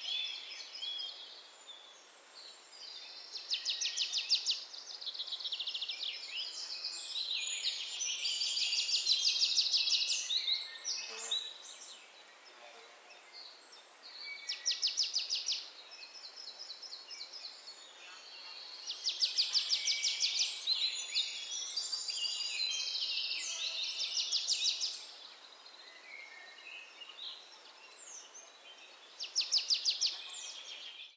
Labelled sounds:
Marsh Tit (Poecile palustris)
- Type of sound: song